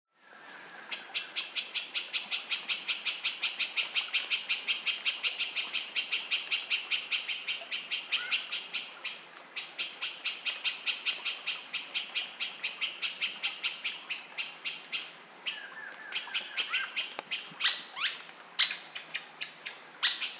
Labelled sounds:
Red-crowned Ant Tanager (Habia rubica)
- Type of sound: alarm call
- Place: Fazenda montes claros, Sao Jose dos Campos, state of Sao Paulo, Brazil
- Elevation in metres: 700
- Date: 2013-07-07 07:30